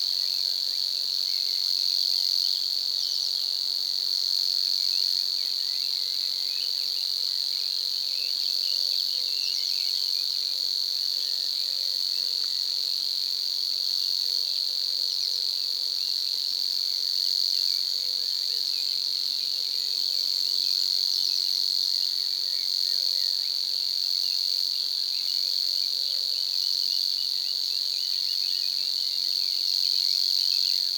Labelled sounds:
Savi's Warbler (Locustella luscinioides)